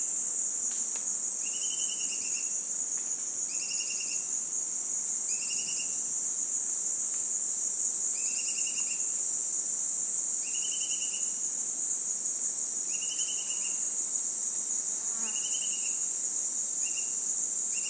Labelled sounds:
Tiny Tyrant-Manakin (Tyranneutes virescens)
- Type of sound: call